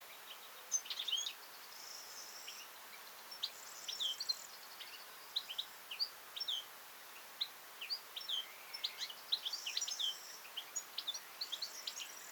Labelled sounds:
European Goldfinch (Carduelis carduelis)
- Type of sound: call, flight call, song
- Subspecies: parva
- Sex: male
- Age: adult
- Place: Valle del Guadiato (near Villaviciosa de Córdoba), Córdoba, Andalucía, Spain
- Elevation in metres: 320
- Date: 2022-05-26
- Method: in the hand